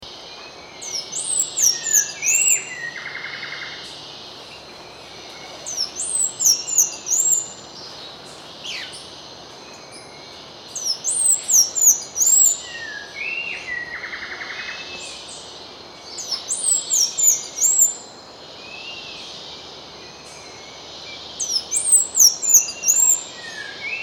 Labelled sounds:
Orange-billed Sparrow (Arremon aurantiirostris)
- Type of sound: song
- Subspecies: aurantiirostris
- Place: Arenal Observatory Lodge, Fortuna, Costa Rica
- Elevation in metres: 750
- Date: 2019-07-16 07:00